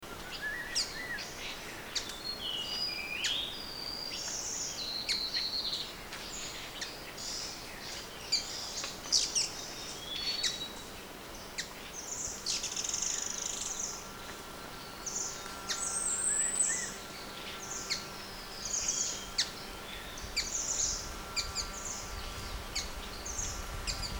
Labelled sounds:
Blue Nuthatch (Sitta azurea)
- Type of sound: call
- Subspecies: expectata
- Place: Bukit Fraser, border of Pahang and Selangor, Malaysia
- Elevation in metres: 1275
- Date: 2009-11-26 11:00
- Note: The single short nasal calls throughout the cut as well as the short fast trill about 2/3 through. Small group of about 4 birds foraging on main trunk and branches of 20m tall tree